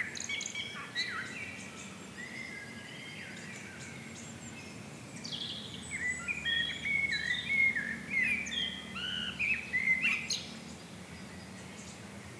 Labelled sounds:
Common Blackbird (Turdus merula)